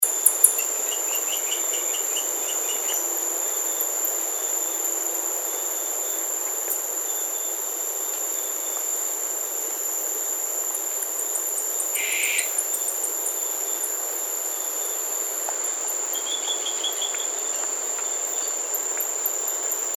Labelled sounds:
American Barn Owl (Tyto furcata)
- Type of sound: call
- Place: Morro de Calzada, San Martin, Peru
- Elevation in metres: 900
- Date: 2014-10-06 18:30
- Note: This was natural vocalizations from a bird that had just flown over us and into a jumble of rocks on slope. Moon up and nearing full stage